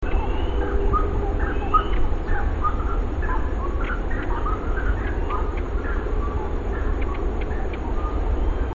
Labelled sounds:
Grey-cowled Wood Rail (Aramides cajaneus)
- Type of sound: song
- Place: Itacorubi, Florianópolis, Santa Catarina, Brazil
- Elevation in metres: 5
- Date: 2010-03-10